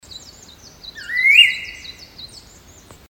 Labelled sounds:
Chestnut-crowned Laughingthrush (Trochalopteron erythrocephalum)
- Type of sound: song
- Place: Hungtsho, Thimphu, Bhutan
- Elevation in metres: 3000
- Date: 2019-11-01 12:30